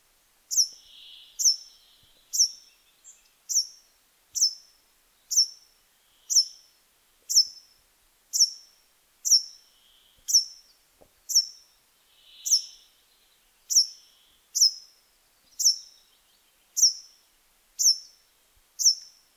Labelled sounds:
Brambling (Fringilla montifringilla)
- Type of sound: alarm call
- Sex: male
- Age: adult
- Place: Stensjön, Bjuråker, Hälsingland, Sweden
- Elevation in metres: 340
- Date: 2019-06-01 07:14
- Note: Old northern coniferous forest, close to a lake. A male brambling with food in beak calls from the twig of a pine. Quite a lot of handling noise, e.g. at 0:10.9 Recorded: Other distinguishable species: Call classification and rendering according to NatureGuides (2020), Birds of Western Palearctic. Recording equipment: Zoom SGH-6 Shotgun Mic Capsule, Zoom H5 Recorder